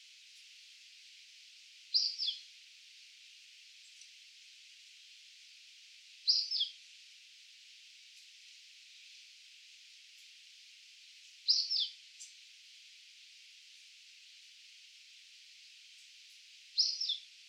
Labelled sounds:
Sulphur-bellied Flycatcher (Myiodynastes luteiventris)
- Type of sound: call
- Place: San Simon, Cochise County, Arizona, United States
- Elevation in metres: 1600
- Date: 2019-08-17 07:01